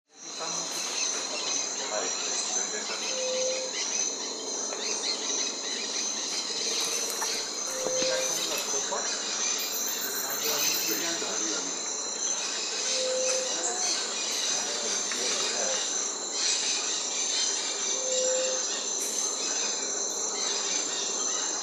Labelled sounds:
Grey-fronted Dove (Leptotila rufaxilla)
- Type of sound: song
- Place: La Palestina, Villagarzón, Putumayo, Colombia
- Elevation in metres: 340
- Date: 2017-11-14 06:30